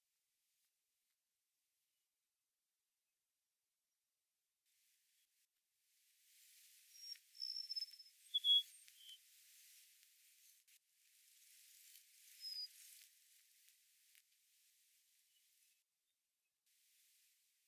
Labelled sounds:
Cassin's Sparrow (Peucaea cassinii)
- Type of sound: song